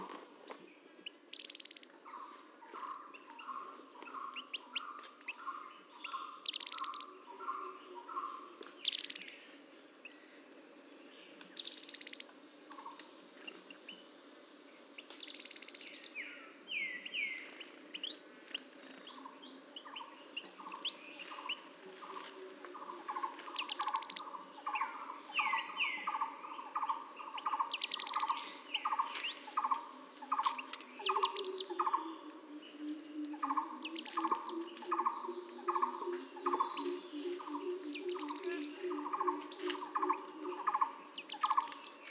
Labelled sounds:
Grey-headed Canary-flycatcher (Culicicapa ceylonensis)
- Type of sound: call
- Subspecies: calochrysea
- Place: Xishuangbanna Botanical Garden, Yunnan, China
- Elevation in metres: 850
- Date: 2012-04-01 10:30